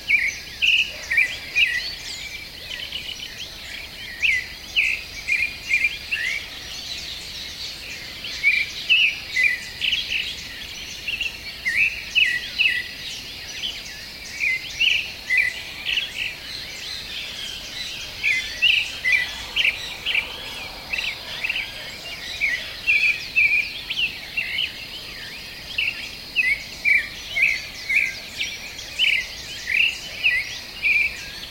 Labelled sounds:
Creamy-bellied Thrush (Turdus amaurochalinus)
- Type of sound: song